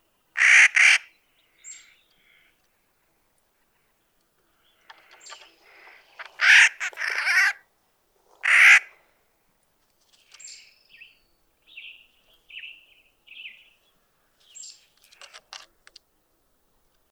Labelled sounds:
Clark's Nutcracker (Nucifraga columbiana)
- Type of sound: whisper song and calls